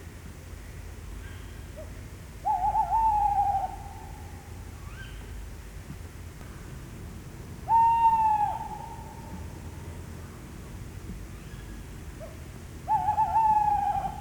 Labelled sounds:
Tawny Owl (Strix aluco)